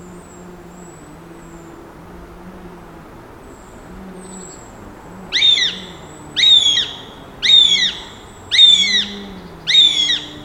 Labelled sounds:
Northern Goshawk (Accipiter gentilis)